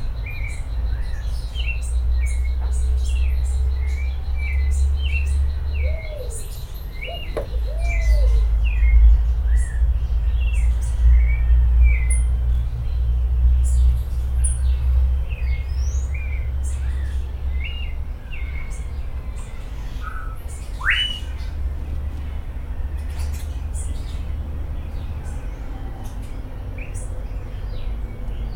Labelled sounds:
Pale-vented Pigeon (Patagioenas cayennensis)
- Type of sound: song